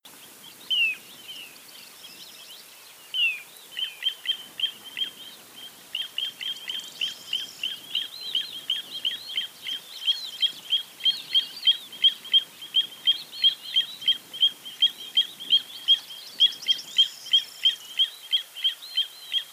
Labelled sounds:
Little Ringed Plover (Charadrius dubius)
- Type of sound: call, song
- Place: Tierra de Barros (near Llera), Badajoz, Extremadura, Spain
- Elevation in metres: 340
- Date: 2020-05-26 09:00